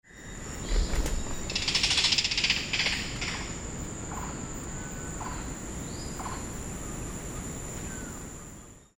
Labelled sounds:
Rufous-bellied Kookaburra (Dacelo gaudichaud)
- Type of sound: call
- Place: Upper Strickland, Western Province, Papua New Guinea
- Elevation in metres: 300
- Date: 2008-03-27 8:30
- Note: Flight alarm call, then settled calls